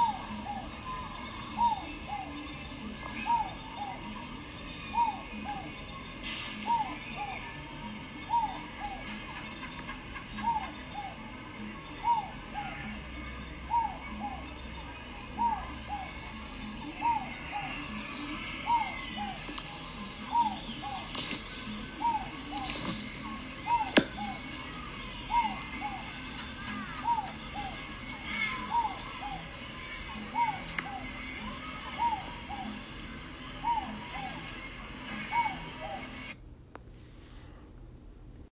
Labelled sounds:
Inca Dove (Columbina inca)
- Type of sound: song